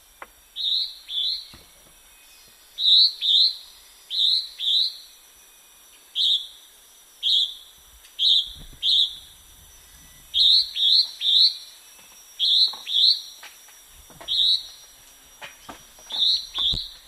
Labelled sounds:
Yellow-bellied Bulbul (Alophoixus phaeocephalus)
- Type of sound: call
- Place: Taman Negara, Pahang, Malaysia
- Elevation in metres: 100
- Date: 2014-07-29 17:30